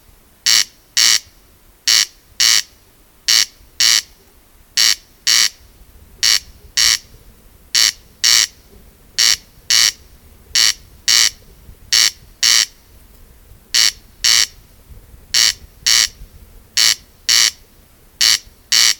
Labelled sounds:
Corn Crake (Crex crex)
- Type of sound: song